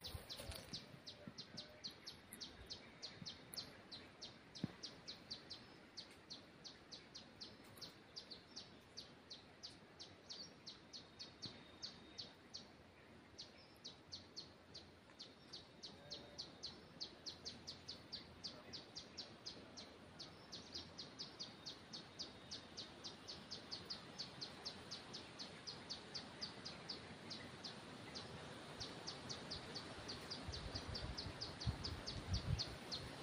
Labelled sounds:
Northern Double-collared Sunbird (Cinnyris reichenowi)
- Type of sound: call
- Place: Gatamaiyu Forest Reserve, Kiambu County, Kenya
- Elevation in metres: 2300
- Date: 2023-01-10 12:16